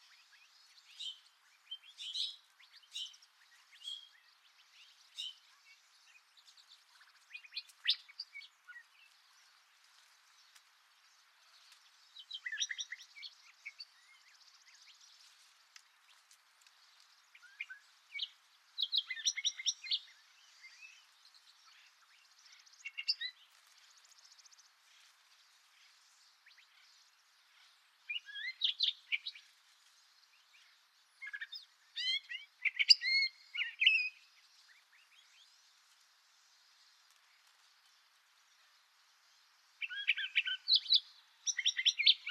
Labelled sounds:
Curve-billed Thrasher (Toxostoma curvirostre)
- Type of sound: call